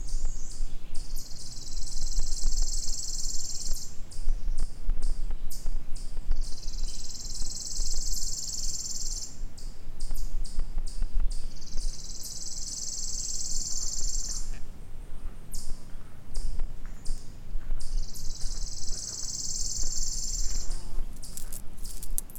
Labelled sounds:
Worm-eating Warbler (Helmitheros vermivorum)
- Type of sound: alarm call, call, song
- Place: Overlook Trail, Cacapon State Park, Morgan, West Virginia, United States
- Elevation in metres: 600
- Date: 2013-06-22 08:30